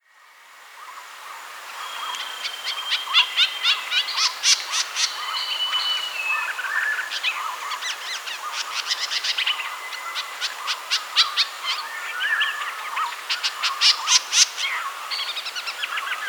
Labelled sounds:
Ashy Woodswallow (Artamus fuscus)
- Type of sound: call, song
- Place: Doi Lang West Slope, Doi Pha Hom Pok National Park, Fang, Chiang Mai, Thailand
- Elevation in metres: 1700
- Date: 2021-03-23 17:02